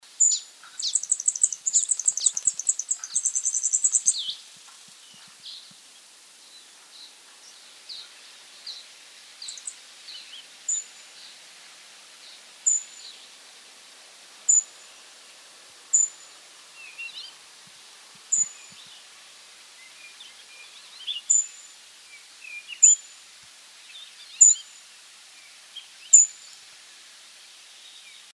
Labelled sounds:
Yellow Bishop (Euplectes capensis)
- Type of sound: call, song
- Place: Kransvleipoort, Western Cape, South Africa
- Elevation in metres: 300
- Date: 2017-09-19